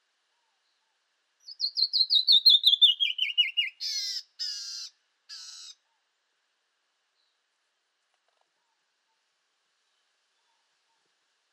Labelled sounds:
Canyon Wren (Catherpes mexicanus)
- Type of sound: song